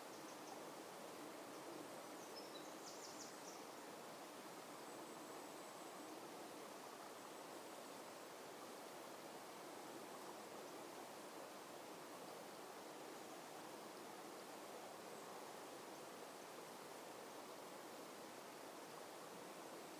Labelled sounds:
Eurasian Wren (Troglodytes troglodytes)